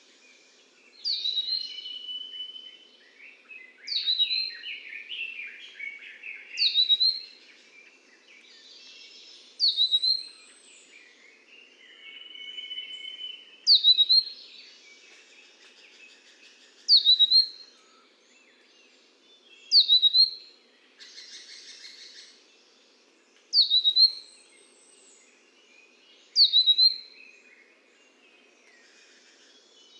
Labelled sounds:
Grey-headed Canary-flycatcher (Culicicapa ceylonensis)
- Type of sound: song
- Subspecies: calochrysea
- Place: Hu Ping Shan NNR, Hunan province, China
- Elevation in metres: 1468
- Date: 2017-05-30 06:30